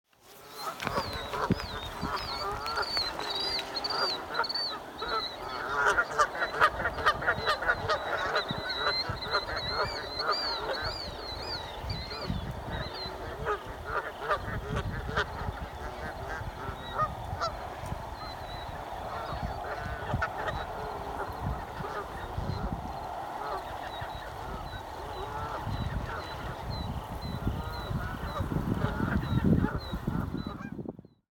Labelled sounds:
Killdeer (Charadrius vociferus)
- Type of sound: call
- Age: adult
- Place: S Cape May Meadows, Cape May Cty, New Jersey, United States
- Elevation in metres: 0
- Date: 2019-10-18 18:51
- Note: Natural vocalization of several Killdeer standing on the sand at the waters edge near sunset. Windy